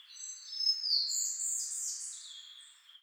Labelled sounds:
Collared Flycatcher (Ficedula albicollis)
- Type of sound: song
- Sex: male
- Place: Offenbach (near Frankfurt am Main), Darmstadt, Hessen, Germany
- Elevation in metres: 160
- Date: 2021-05-24 21:00